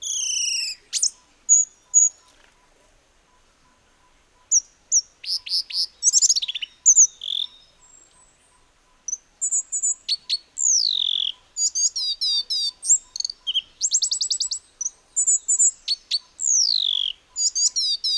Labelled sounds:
Cassin's Flycatcher (Muscicapa cassini)
- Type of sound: song